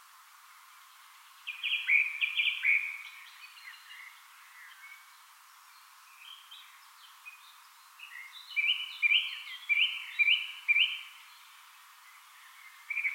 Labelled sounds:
Song Thrush (Turdus philomelos)
- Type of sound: song